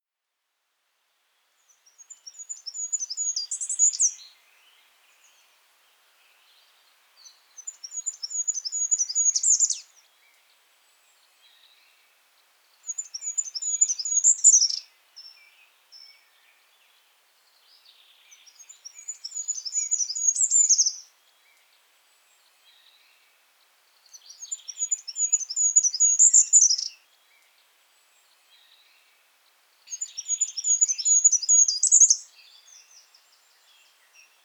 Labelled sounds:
Goldcrest (Regulus regulus)
- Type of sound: song
- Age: adult
- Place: Hoenderlosche Bos, Hoenderloo, Netherlands
- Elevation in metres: 80
- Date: 2022-05-11 08:01